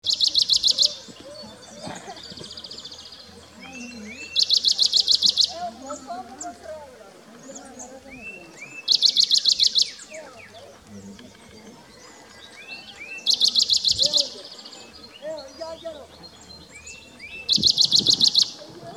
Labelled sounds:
Cinnamon Bracken Warbler (Bradypterus cinnamomeus)
- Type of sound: song
- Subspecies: cinnamomeus
- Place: Ankober, North Shewa, Amhara, Ethiopia
- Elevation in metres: 2400
- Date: 2019-08-13 08:30
- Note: There were a few other males singing in the area